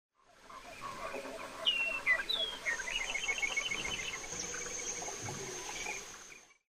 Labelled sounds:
Madagascar Swamp Warbler (Acrocephalus newtoni)
- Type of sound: song
- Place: Lake Kinkony, Mahajanga, Madagascar
- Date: 2012-10-13 08:00